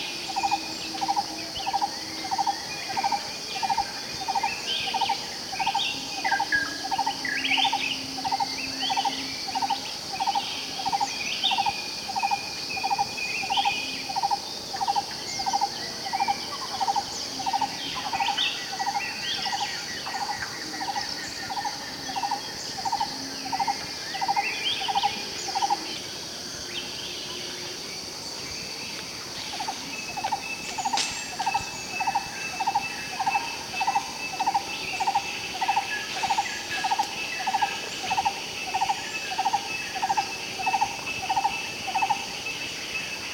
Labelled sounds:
Green-eared Barbet (Psilopogon faiostrictus)
- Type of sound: song
- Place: Khao Yai, Nakhon Ratchasima, Thailand
- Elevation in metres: 780
- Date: 1984-05-14 06:45